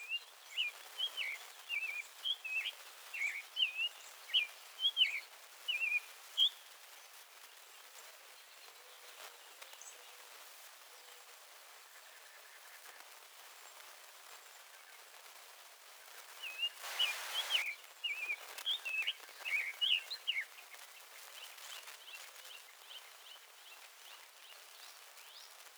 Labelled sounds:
Summer Tanager (Piranga rubra)
- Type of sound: song